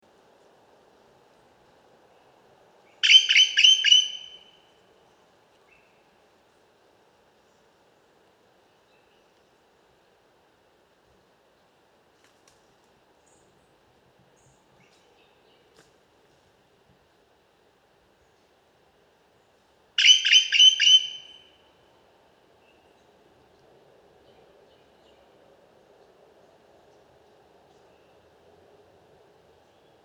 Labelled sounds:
Grey Currawong (Strepera versicolor)
- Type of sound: call
- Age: adult
- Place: Moina, Kentish Council, Tasmania, Australia
- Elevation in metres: 650
- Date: 2020-06-27 09:30